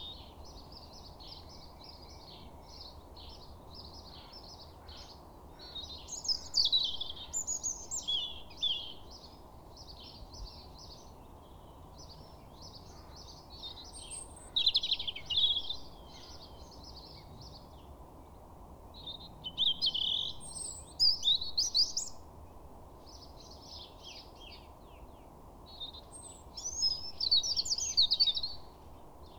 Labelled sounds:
European Robin (Erithacus rubecula)
- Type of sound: song